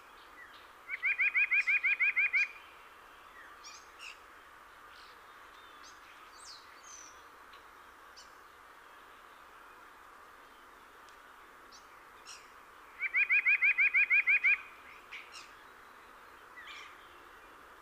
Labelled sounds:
White-breasted Nuthatch (Sitta carolinensis)
- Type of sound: song